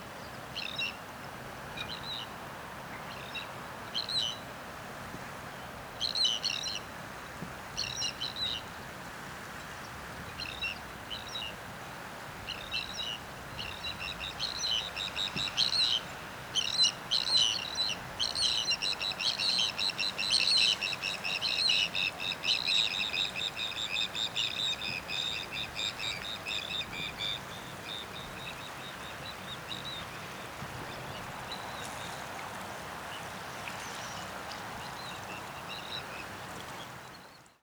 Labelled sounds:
Sandwich Tern (Thalasseus sandvicensis)
- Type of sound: flight call